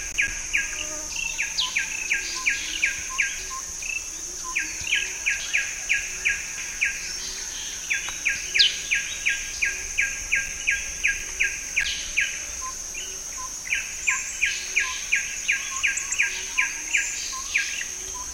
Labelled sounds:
Pin-striped Tit-Babbler (Mixornis gularis)
- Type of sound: call
- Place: Taman Negara, Sungai Relau, Merapoh, Pahang, Malaysia
- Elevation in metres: 180
- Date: 2014-08-03 08:00